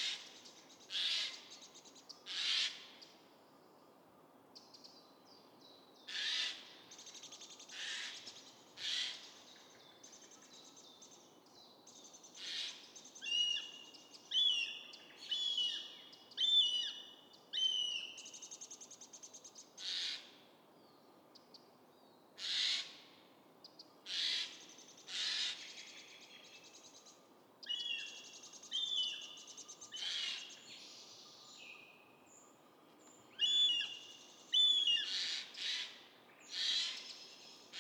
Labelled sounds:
Eurasian Jay (Garrulus glandarius)